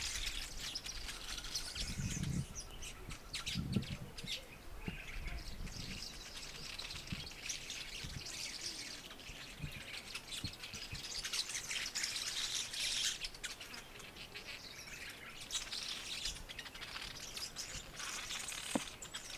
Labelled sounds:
Rüppell's Weaver (Ploceus galbula)
- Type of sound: call